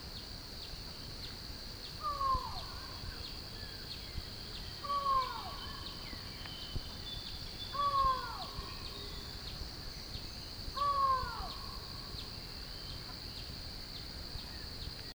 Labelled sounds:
Collared Forest Falcon (Micrastur semitorquatus)
- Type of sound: call